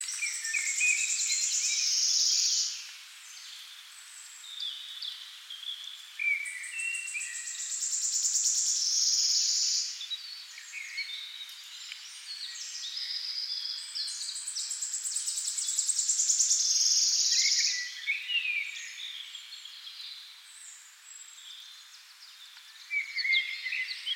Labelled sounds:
Wood Warbler (Phylloscopus sibilatrix)
- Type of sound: song
- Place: Hochtaunuskreis (near Königstein im Taunus), Darmstadt, Hessen, Germany
- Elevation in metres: 600
- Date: 2016-05-22 08:00